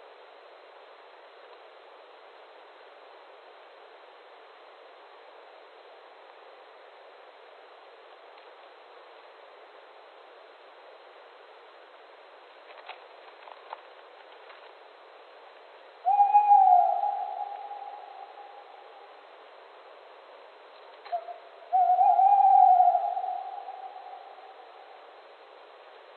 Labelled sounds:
Tawny Owl (Strix aluco)
- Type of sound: song